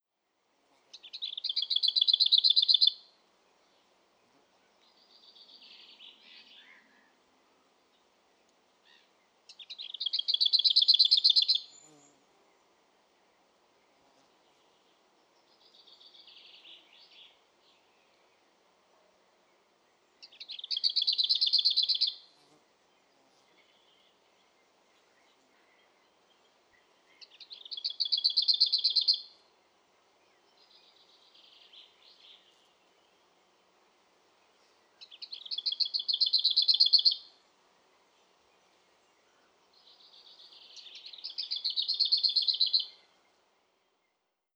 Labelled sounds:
Lesser Whitethroat (Curruca curruca)
- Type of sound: song
- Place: Sönnerstgrundet, Umeå, Västerbottens län, Sweden
- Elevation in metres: 0
- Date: 2021-07-09 18:00